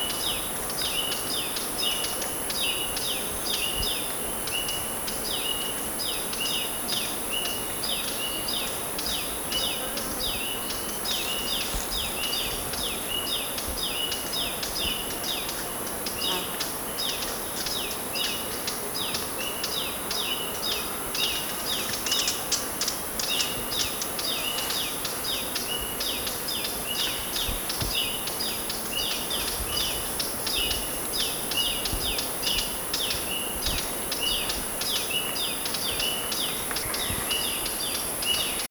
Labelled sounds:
Rufous-winged Sunbird (Cinnyris rufipennis)
- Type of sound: call